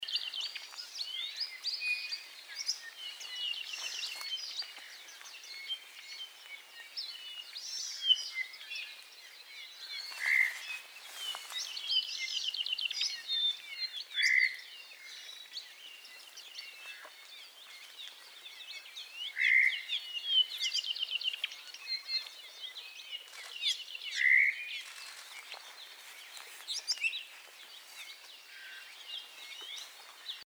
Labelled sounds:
Hawaii Creeper (Loxops mana)
- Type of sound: begging call
- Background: Apapane (Himatione sanguinea), Omao (Myadestes obscurus), Iiwi (Drepanis coccinea)
- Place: Hakalau NWR, E slope Mauna Kea, Hawai'i (Big Island), HA, United States
- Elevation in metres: 1900
- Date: 2014-04-12 10:00
- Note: Natural begging call (the Northern Cardinal-like 'ti-tit' at 0:02, 0:20, 0:26) from an unseen juvenile about 12m up in O'hia in fairly native forest